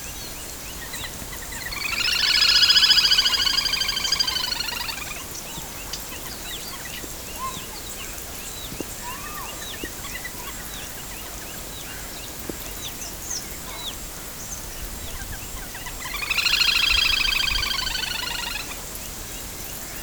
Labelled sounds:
Little Grebe (Tachybaptus ruficollis)
- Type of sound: call
- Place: Nelapattu Bird Sanctuary (near Nelapattu), Nellore, Andhra Pradesh, India
- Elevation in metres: 30
- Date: 2018-11-11 15:08